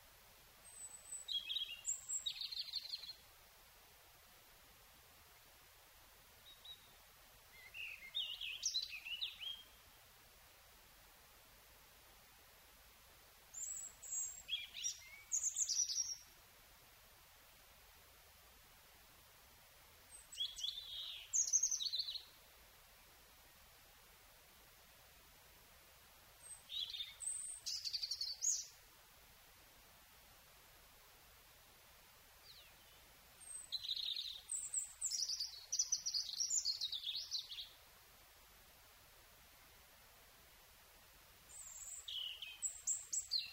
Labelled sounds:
European Robin (Erithacus rubecula)
- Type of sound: song